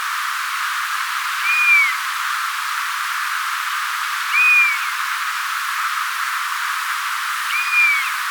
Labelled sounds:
European Honey Buzzard (Pernis apivorus)
- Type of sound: flight call
- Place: Leusden, Leusden, Utrecht, Netherlands
- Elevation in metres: 10
- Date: 2016-08-16 15:00
- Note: Calling while flying in circles above the woods